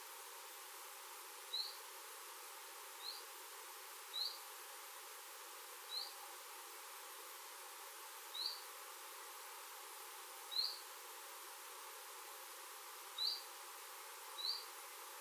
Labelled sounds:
Common Chiffchaff (Phylloscopus collybita)
- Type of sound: call